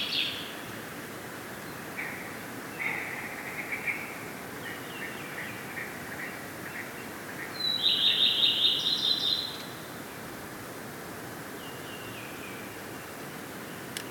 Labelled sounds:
Common Redstart (Phoenicurus phoenicurus)
- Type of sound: song